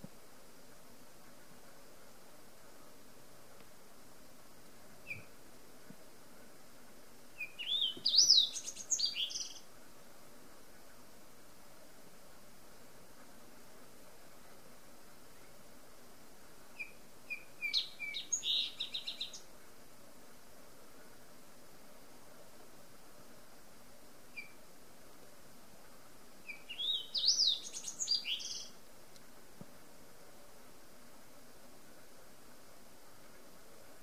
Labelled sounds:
Sooty Fox Sparrow (Passerella unalaschcensis)
- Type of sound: song